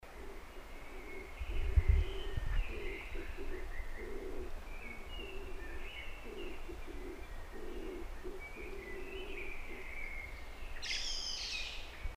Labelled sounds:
Trocaz Pigeon (Columba trocaz)
- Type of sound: song
- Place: Machico, Madeira, Madeira, Portugal
- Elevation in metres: 480
- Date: 2010-05-08 06:30